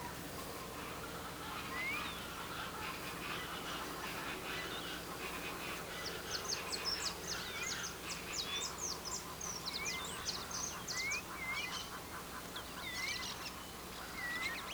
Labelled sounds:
White Monjita (Xolmis irupero)
- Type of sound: call
- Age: adult
- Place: Fazenda San Francisco, Miranda, Mato Grosso do Sul, Brazil
- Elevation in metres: 120
- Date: 2023-11-23 06:30